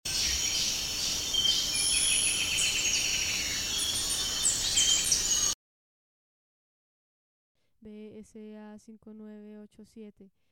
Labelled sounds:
Pygmy Antwren (Myrmotherula brachyura)